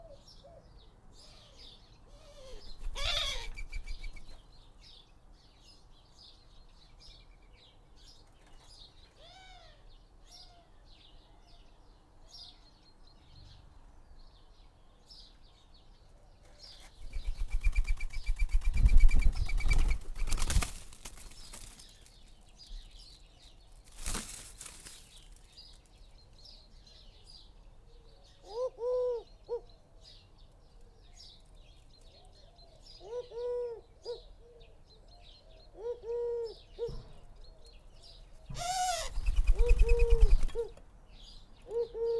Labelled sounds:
Eurasian Collared Dove (Streptopelia decaocto)
- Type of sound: call, flight call, song
- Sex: female, male
- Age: adult
- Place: Ryedale District, (near Helperthorpe), North Yorkshire, England, United Kingdom
- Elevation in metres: 80
- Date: 2021-02-12 7:30
- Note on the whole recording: Collared dove call ... dpa 4060s to clipped to twigs to Zoom H5 ... taken from extended recording ... background noise ... recorded close to nest site